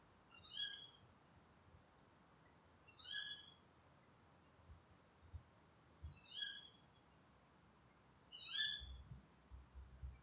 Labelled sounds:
Tawny Owl (Strix aluco)